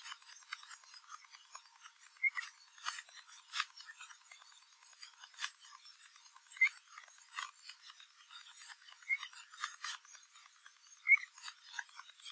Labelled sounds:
Lichtenstein's Sandgrouse (Pterocles lichtensteinii)
- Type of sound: flight call, nocturnal flight call
- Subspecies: lichtensteinii
- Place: Road to Wadi Deneghen, Socotra, Hadhramaut Governorate, Yemen
- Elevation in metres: 20
- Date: 2000-02-26 18:00
- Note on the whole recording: Faint recording, processed in Audacity (noise reduce, high-pass filter, normalise, amplify)